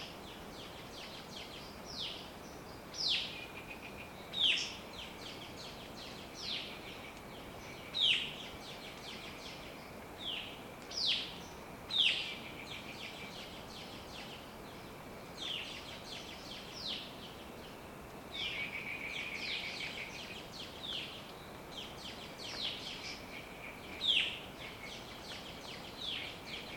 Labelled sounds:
White-capped Tanager (Sericossypha albocristata)